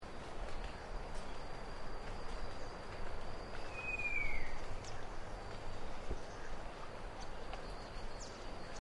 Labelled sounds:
Scaled Fruiteater (Ampelioides tschudii)
- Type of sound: song
- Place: Yellow House trail, Mindo, Pichincha, Ecuador
- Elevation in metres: 1400
- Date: 2011-04-16 08:30
- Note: Bird may have been perched in a tree nearby but facing away from my position, in increasingly dense forest